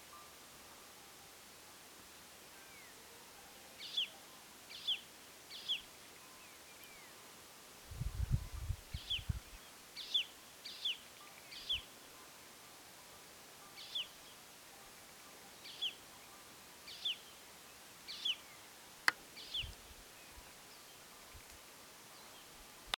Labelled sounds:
Bronzy Sunbird (Nectarinia kilimensis)
- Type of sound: call